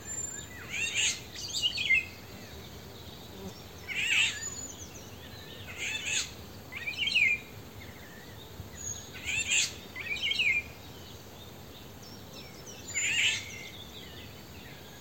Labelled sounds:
Eurasian Golden Oriole (Oriolus oriolus)